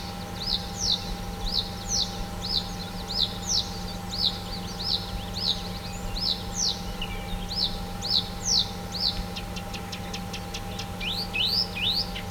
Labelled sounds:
Blyth's Reed Warbler (Acrocephalus dumetorum)
- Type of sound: song